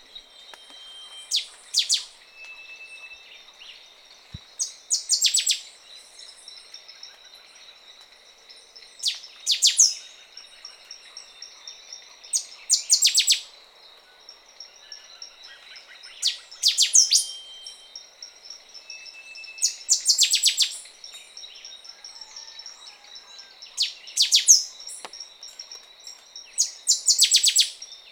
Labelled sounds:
Eastern Chat-Tanager (Calyptophilus frugivorus)
- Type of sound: song
- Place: Dominican Republic Cachote, Barahona, Dominican Republic
- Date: 2012-03-20